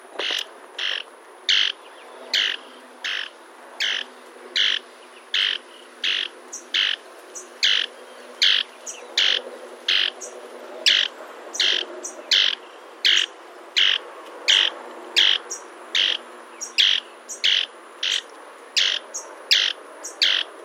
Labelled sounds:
White-whiskered Spinetail (Synallaxis candei)
- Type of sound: call
- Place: Riohacha, La Guajira, Colombia
- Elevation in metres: 0
- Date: 2016-12-10 08:30